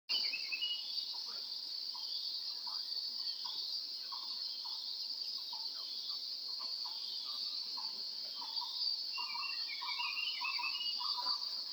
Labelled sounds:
Pale Blue Flycatcher (Cyornis unicolor)
- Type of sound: song
- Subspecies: diaoluoensis
- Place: Hainan, China
- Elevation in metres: 950
- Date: 2021-03-15 09:13